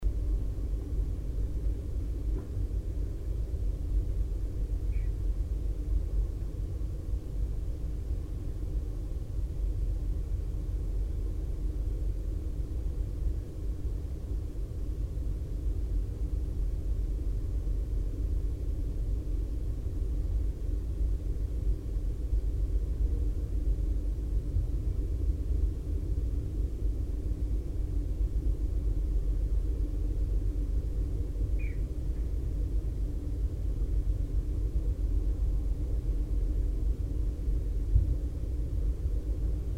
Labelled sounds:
Eurasian Dotterel (Charadrius morinellus)
- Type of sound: nocturnal flight call
- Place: Devesa de L'Albufera, Spain
- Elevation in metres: 0
- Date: 2020-09-15 04:30
- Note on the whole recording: Nocturnal flight call project